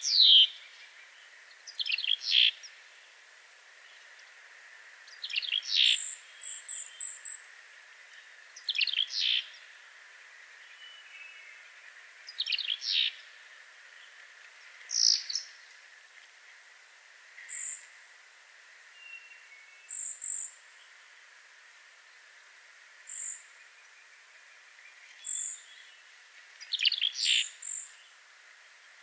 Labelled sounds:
Mexican Chickadee (Poecile sclateri)